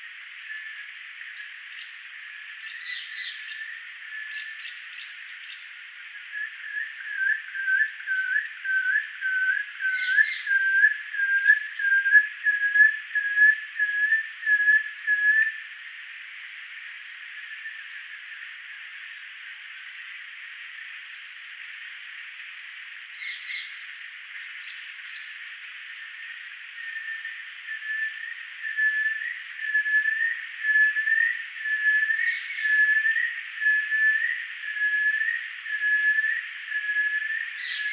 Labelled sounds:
Uniform Crake (Amaurolimnas concolor)
- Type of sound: song